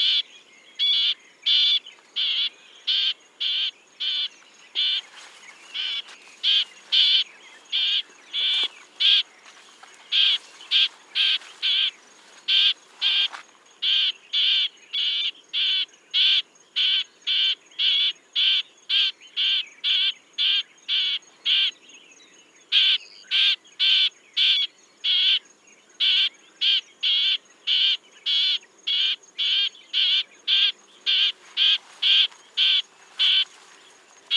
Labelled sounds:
Chinese Grassbird (Graminicola striatus)